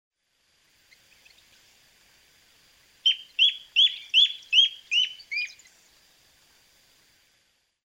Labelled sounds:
Olivaceous Woodcreeper (Sittasomus griseicapillus)
- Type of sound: song
- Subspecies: griseicapillus
- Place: Serrania de Acambuco, Tartagal, Salta, Argentina
- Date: 2005-03-25